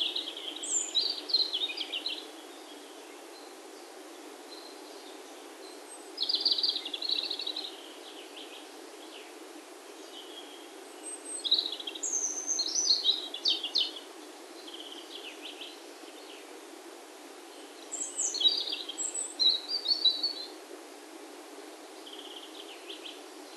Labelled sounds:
European Robin (Erithacus rubecula)
- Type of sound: song